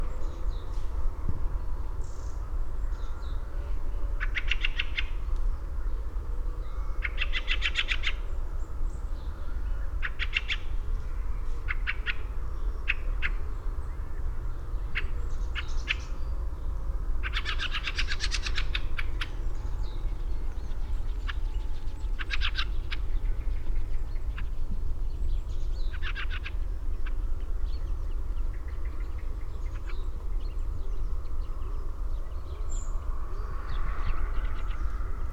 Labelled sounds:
Fieldfare (Turdus pilaris)
- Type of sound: alarm call, flight call
- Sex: male
- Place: Ryedale District (near West Lutton), North Yorkshire, England, United Kingdom
- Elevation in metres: 100
- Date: 2008-01-07 08:37
- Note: Fieldfare call and then flight call ... parabolic reflector ... not filtered